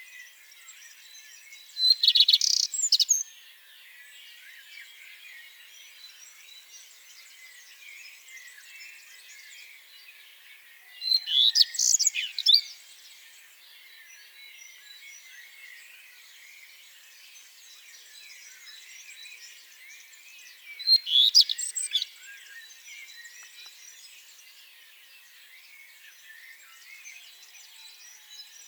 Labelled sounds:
Common Redstart (Phoenicurus phoenicurus)
- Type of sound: song